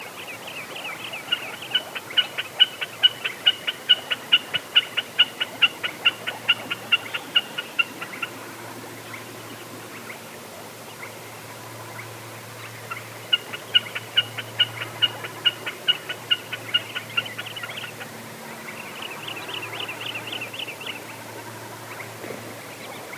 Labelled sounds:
Common Snipe (Gallinago gallinago)
- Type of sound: song
- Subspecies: gallinago
- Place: Biebrza Marshes, Dluga Luka, Poland
- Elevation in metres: 100
- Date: 2013-04-25 21:00